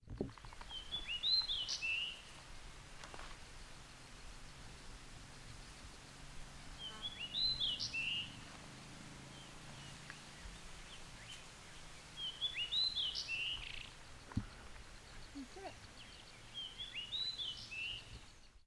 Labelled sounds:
Pied Bush Chat (Saxicola caprata)
- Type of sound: song
- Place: Kelimutu, Kabupaten Ende, Nusa Tenggara Timur, Indonesia
- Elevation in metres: 900
- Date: 2017-07-19 13:30
- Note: Male singing from fields; initially perched then flying and singing. In farmland on descent from Kelimutu to Moni. Location approximate